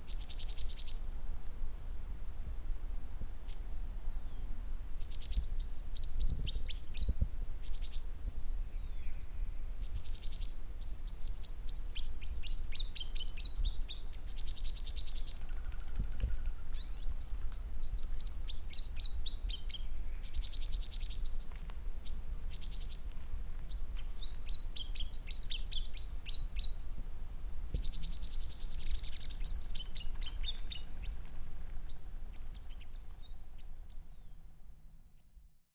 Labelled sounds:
Purple Sunbird (Cinnyris asiaticus)